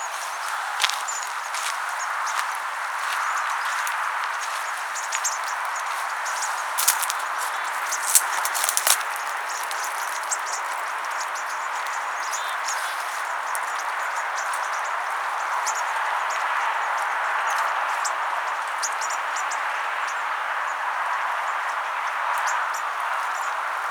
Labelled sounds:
American Bushtit (Psaltriparus minimus)
- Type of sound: call